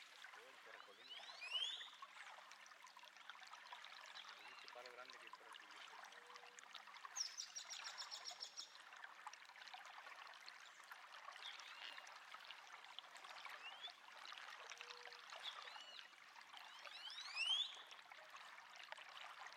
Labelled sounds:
Great-tailed Grackle (Quiscalus mexicanus)
- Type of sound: song
- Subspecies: peruvianus
- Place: San Bernardo Del Viento, Córdoba, Colombia
- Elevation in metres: 3
- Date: 2016-05-07 12:30